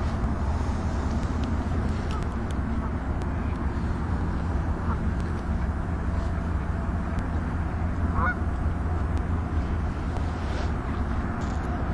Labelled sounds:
Canada Goose (Branta canadensis)
- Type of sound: call